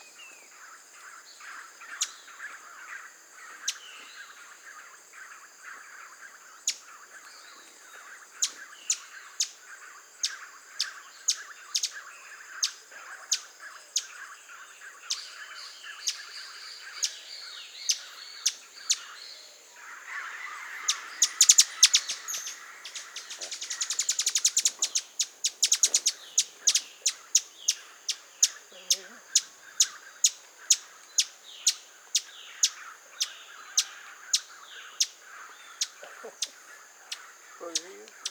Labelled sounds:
Fiery Topaz (Topaza pyra)
- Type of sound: call
- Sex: male
- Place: Reserva Natural Palmarí, Rio Javarí, AM, Brazil
- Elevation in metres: 80
- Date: 2019-01-15 16:30
- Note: calls of a perched male